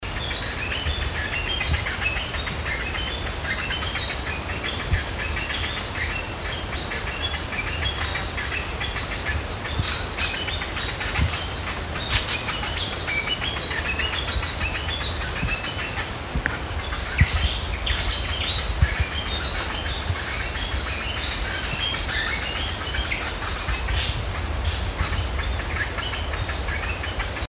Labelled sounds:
Spangled Drongo (Dicrurus bracteatus)
- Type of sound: song
- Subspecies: longirostris
- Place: mid Baranaigasi Ridge, Makira, Solomon Islands
- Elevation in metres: 550
- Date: 2006-12-04 11:10
- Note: Tape ref. A 71-75, 78-80